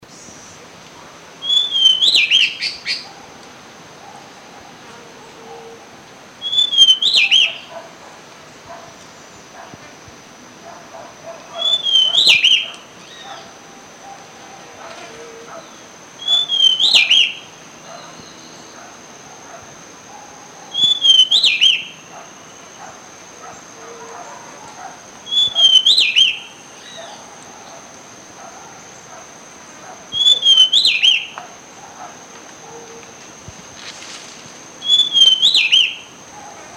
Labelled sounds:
Speckle-breasted Wren (Pheugopedius sclateri)
- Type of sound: song
- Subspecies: columbianus
- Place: Laguna Tabacal, La Vega, Cundinamarca, Colombia
- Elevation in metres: 1450
- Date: 2013-08-02 11:00